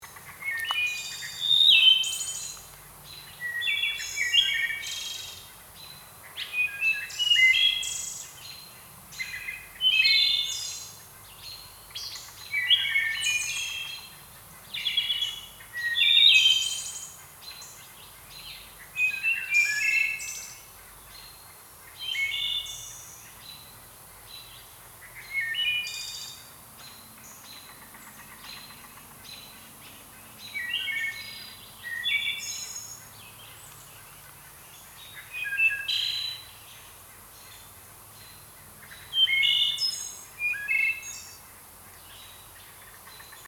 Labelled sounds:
Wood Thrush (Hylocichla mustelina)
- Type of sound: song
- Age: adult
- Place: Tama (near Burlington), Des Moines, Iowa, United States
- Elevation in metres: 220
- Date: 2022-07-25 07:00
- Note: At least two individuals countersinging deep in a ravine in dense deciduous woodland, closest bird about 15m